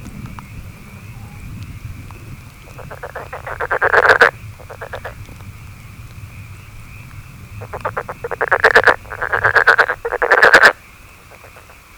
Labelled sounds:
Dark-Spotted Frog (Pelophylax nigromaculatus)
- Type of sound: advertisement call